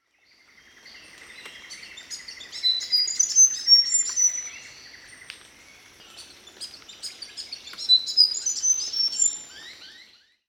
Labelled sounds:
Grey Fantail (Rhipidura albiscapa)
- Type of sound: song
- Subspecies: alisteri
- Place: Royal National Park (near Wollongong), New South Wales, Australia
- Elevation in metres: 40
- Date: 2013-09-02 07:00